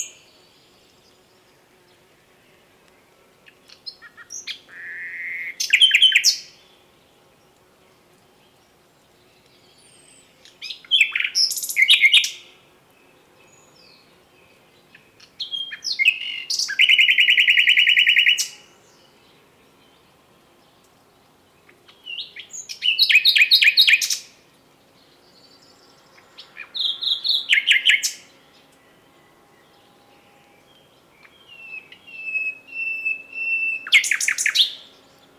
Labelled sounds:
Common Nightingale (Luscinia megarhynchos)
- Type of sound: song